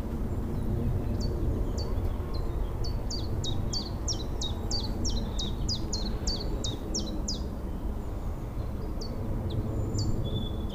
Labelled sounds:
Common Chiffchaff (Phylloscopus collybita)
- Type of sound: song